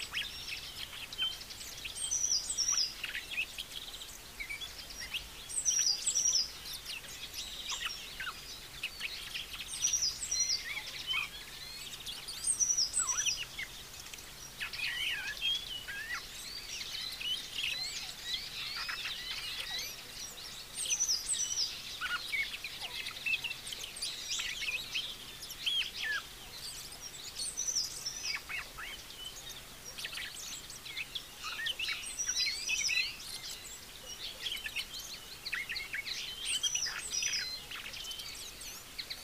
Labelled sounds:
Song Thrush (Turdus philomelos)
- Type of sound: subsong